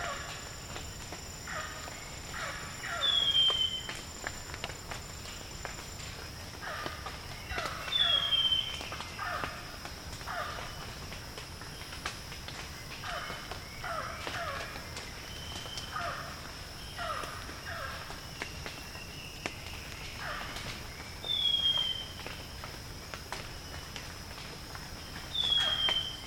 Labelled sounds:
Collared Gnatwren (Microbates collaris)